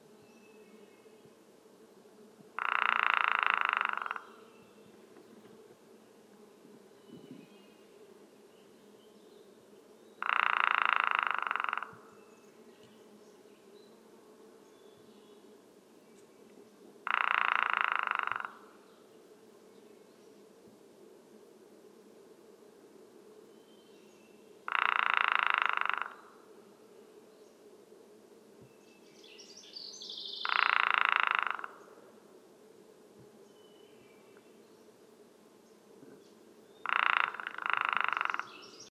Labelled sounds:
Hairy Woodpecker (Leuconotopicus villosus)
- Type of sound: drumming